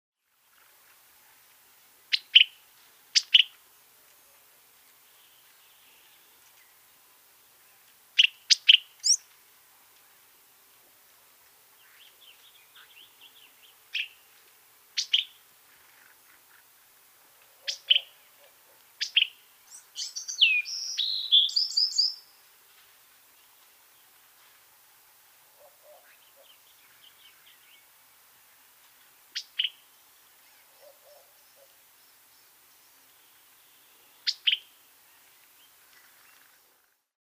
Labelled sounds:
Bewick's Wren (Thryomanes bewickii)
- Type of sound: call, song
- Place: Laguna Meadows Trail, Big Bend National Park, Brewster Co., Texas, United States
- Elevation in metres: 2000
- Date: 2011-06-18 08:16